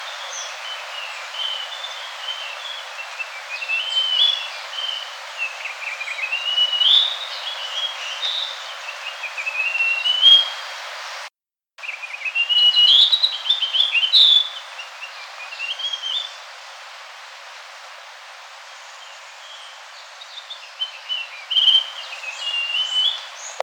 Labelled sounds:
Russet-crowned Warbler (Myiothlypis coronata)
- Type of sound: song
- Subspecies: orientalis
- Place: Cabañas San Isidro, Cosanga, Quijos, Napo, Ecuador
- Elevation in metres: 2100
- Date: 2002-11-19 00:00